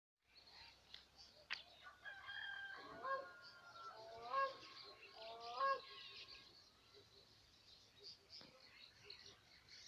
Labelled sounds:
Grey Crowned Crane (Balearica regulorum)
- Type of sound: song
- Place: kwakilusu, oloitoktok, Kenya
- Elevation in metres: 1400
- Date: 2019-08-02 5:30